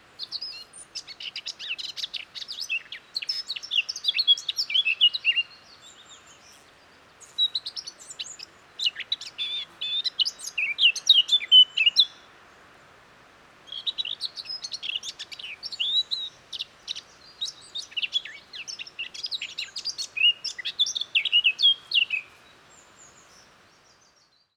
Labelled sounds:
Eurasian Blackcap (Sylvia atricapilla)
- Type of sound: song